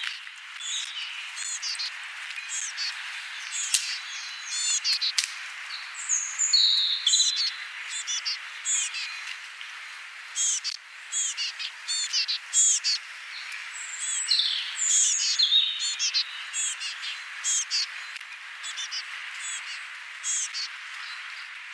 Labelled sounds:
Willow Tit (Poecile montanus)
- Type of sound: begging call